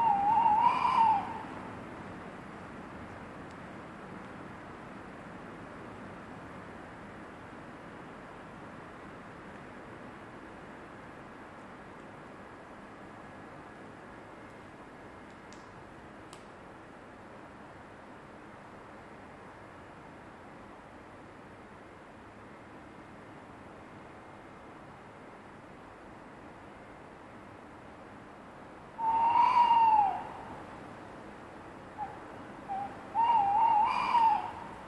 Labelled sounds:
Tawny Owl (Strix aluco)